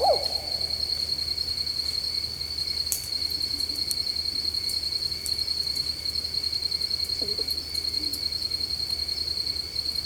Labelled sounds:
Mottled Owl (Strix virgata)